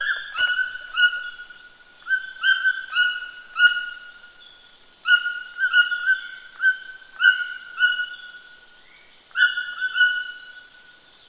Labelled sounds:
White-throated Toucan (Ramphastos tucanus)
- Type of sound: song
- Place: Reserva Florestal Adolpho Ducke, Manaus, Amazonas, Brazil
- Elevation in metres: 80
- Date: 2014-04-04 07:30